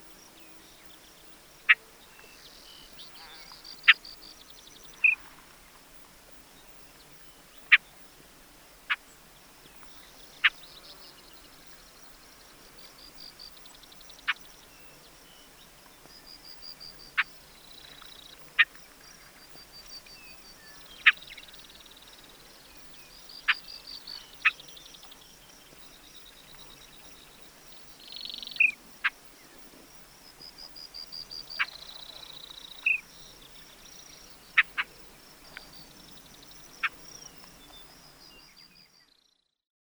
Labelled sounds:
Sage Thrasher (Oreoscoptes montanus)